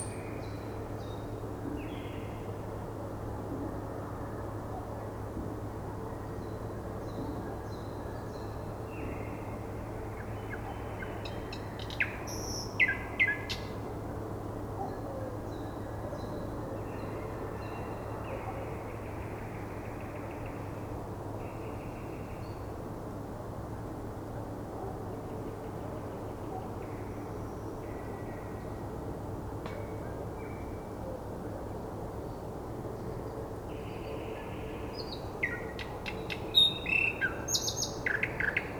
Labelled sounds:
Thrush Nightingale (Luscinia luscinia)
- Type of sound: song